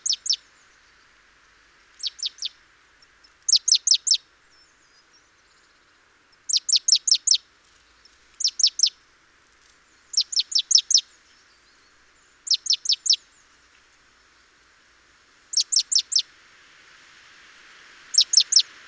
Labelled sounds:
Great Tit (Parus major)
- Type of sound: alarm call